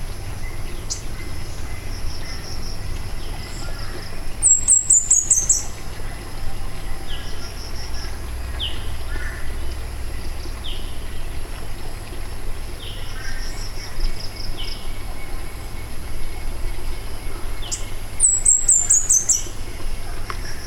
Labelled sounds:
Orange-bellied Flowerpecker (Dicaeum trigonostigma)
- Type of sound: call